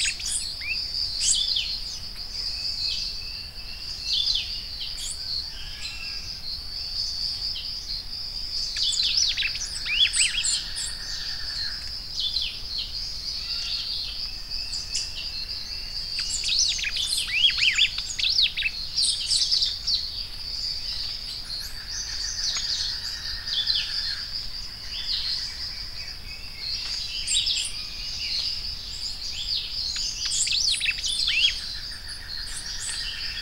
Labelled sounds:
Grey-headed Tanager (Eucometis penicillata)